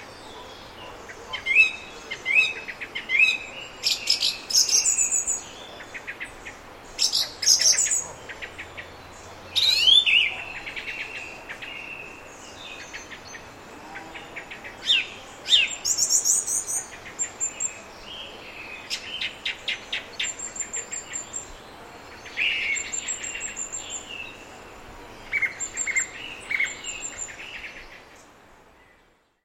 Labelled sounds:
Song Thrush (Turdus philomelos)
- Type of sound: song